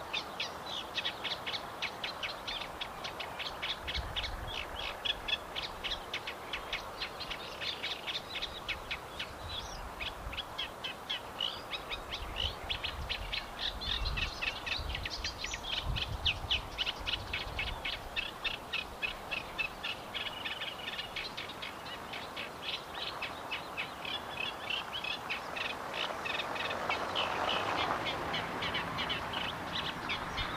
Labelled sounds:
African Reed Warbler (Acrocephalus baeticatus)
- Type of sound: song